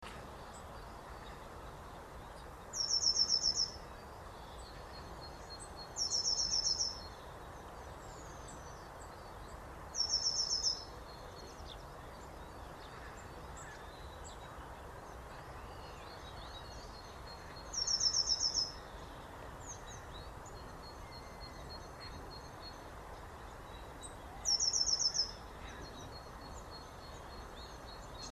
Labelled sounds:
Eurasian Blue Tit (Cyanistes caeruleus)
- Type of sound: song
- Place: Handschuhsheimer Feld, (near Heidelberg), Baden-Württemberg, Germany
- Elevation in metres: 110
- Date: 2019-02-21 10:47